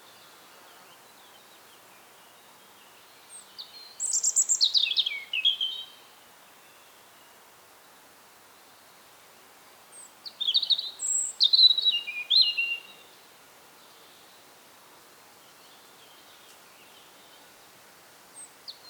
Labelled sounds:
European Robin (Erithacus rubecula)
- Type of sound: song